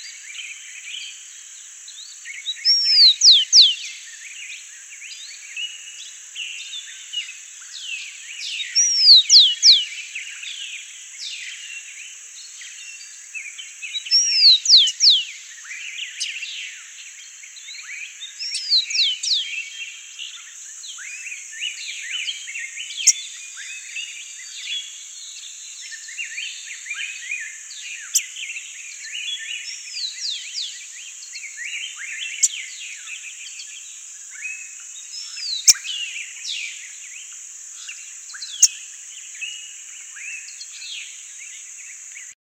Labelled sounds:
Rufous-collared Sparrow (Zonotrichia capensis)
- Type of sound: song